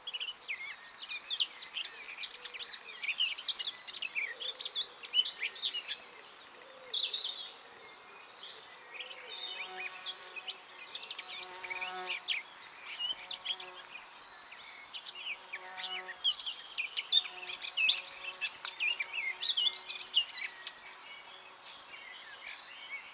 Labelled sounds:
Eurasian Blackcap (Sylvia atricapilla)
- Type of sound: song